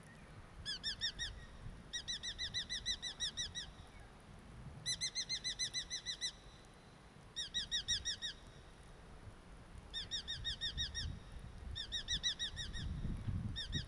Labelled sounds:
Eurasian Hobby (Falco subbuteo)
- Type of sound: flight call